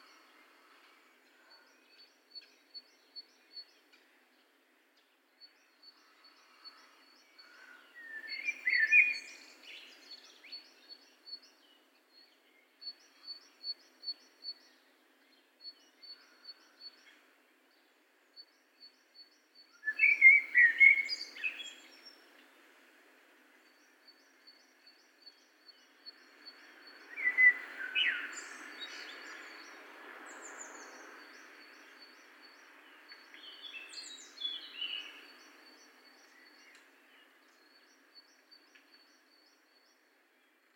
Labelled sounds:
Common Blackbird (Turdus merula)
- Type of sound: song